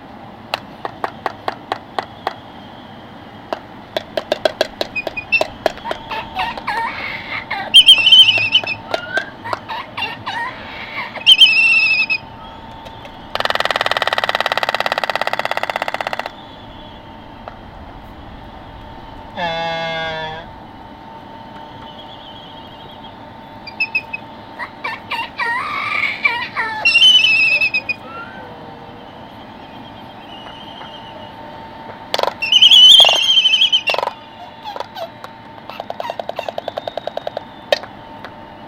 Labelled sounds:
Laysan Albatross (Phoebastria immutabilis)